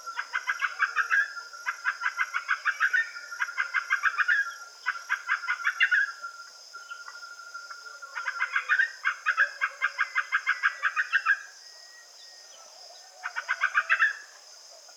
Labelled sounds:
Little Greenbul (Eurillas virens)
- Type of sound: call